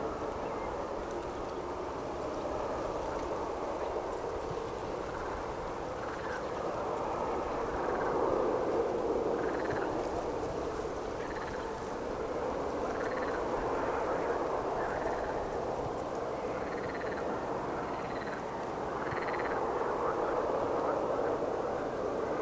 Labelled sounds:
Common Grasshopper Warbler (Locustella naevia)
- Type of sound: song